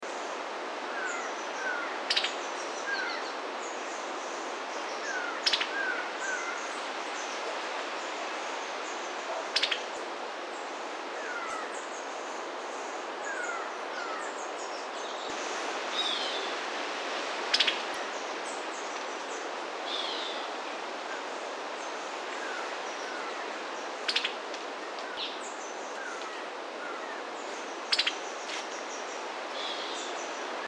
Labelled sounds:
Summer Tanager (Piranga rubra)
- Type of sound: call
- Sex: female
- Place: Altos del Torreon, Altos de Cerro Azul, Eastern Panama, Panama
- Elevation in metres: 800
- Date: 2020-12-12 15:49
- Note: Approaching banana feeder